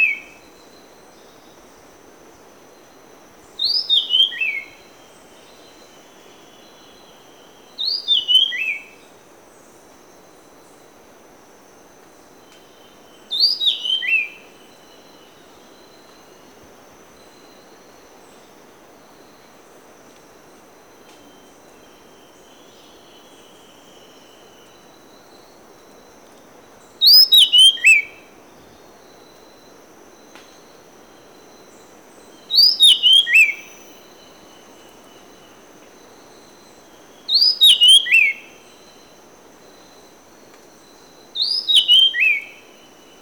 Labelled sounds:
White-breasted Wood Wren (Henicorhina leucosticta)